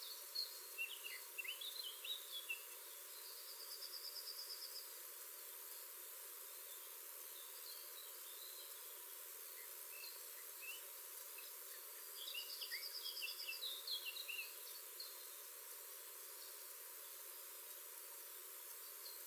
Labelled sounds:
Eurasian Blackcap (Sylvia atricapilla)
- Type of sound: song